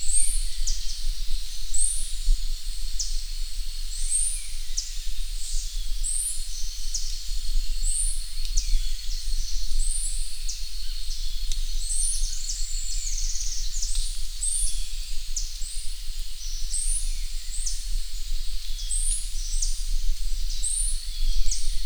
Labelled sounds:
Paradise Tanager (Tangara chilensis)
- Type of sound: song